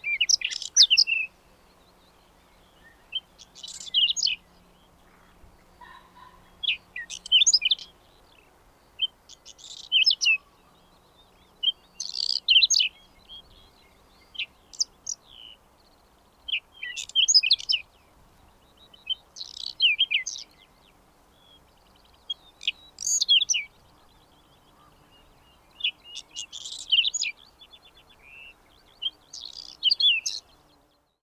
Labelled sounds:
Whinchat (Saxicola rubetra)
- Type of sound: song